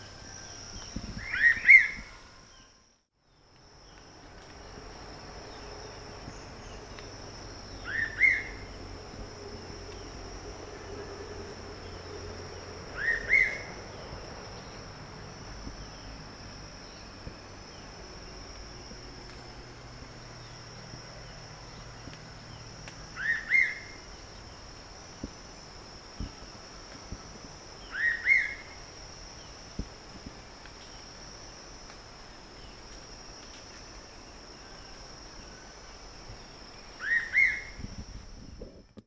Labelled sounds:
Elegant Pitta (Pitta elegans)
- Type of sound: call